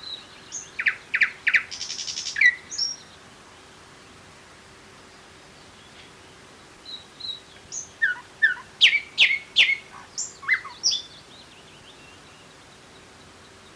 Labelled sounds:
Thrush Nightingale (Luscinia luscinia)
- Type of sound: song